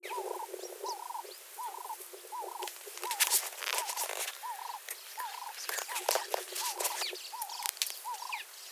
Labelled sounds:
Ring-necked Dove (Streptopelia capicola)
- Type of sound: song
- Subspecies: somalica
- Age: adult
- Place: Meru National Park, Meru County, Kenya
- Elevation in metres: 650
- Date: 2024-03-09 17:04
- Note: Bird calling in thorn tree in arid savannah. Recording amplified, wind noise below 350 kHz removed, and high pass filter applied using Audacity